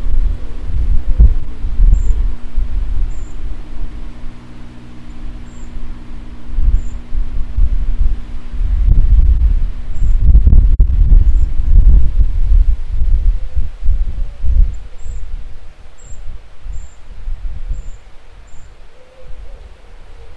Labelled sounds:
Short-toed Treecreeper (Certhia brachydactyla)